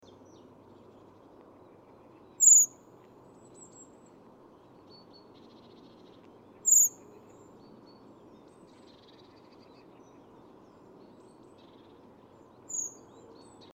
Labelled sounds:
Common Blackbird (Turdus merula)
- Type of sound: call
- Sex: female
- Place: Ekolsund, Enköpings kommun, Sweden
- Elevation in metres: 10
- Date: 2022-02-03 13:00